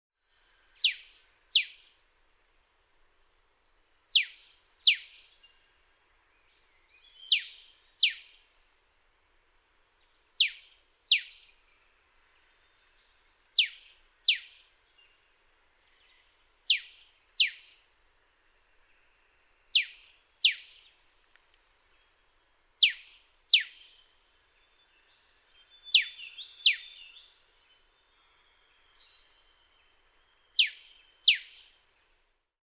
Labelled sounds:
Eastern Yellow Robin (Eopsaltria australis)
- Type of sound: call
- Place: Dandenong Ranges National Park, Victoria, Australia
- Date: 2023-10-11 08:00